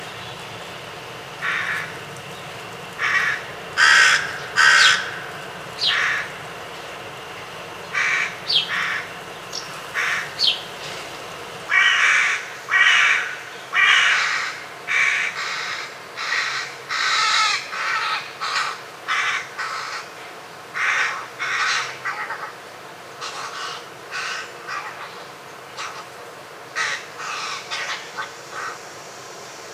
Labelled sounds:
Carrion Crow (Corvus corone)
- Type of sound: begging call, call
- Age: adult, juvenile
- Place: Montpellier, Hérault, Occitanie, France
- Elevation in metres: 40
- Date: 2023-06-23 07:49